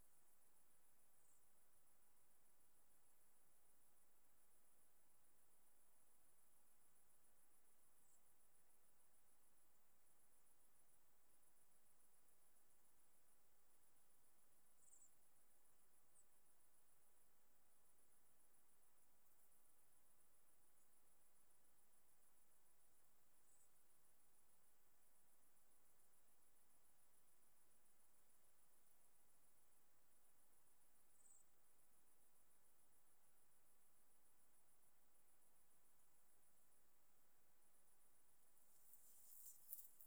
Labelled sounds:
Speckled Bush-cricket (Leptophyes punctatissima)
- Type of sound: calling song
- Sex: male
- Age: adult
- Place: Plasmolen Riethorsterweg, Netherlands
- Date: 2020-08-29 20:46